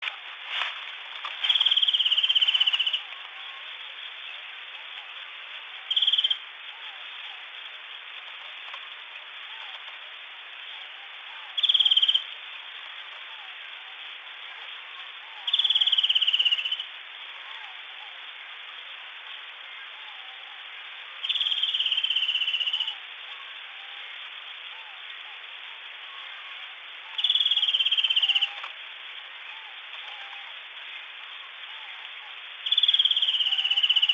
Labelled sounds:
Trilling Gnatwren (Ramphocaenus melanurus)
- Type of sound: song
- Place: La Bomba, Suchitoto, Cuscatlan, El Salvador
- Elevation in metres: 260
- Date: 2014-03-06 08:59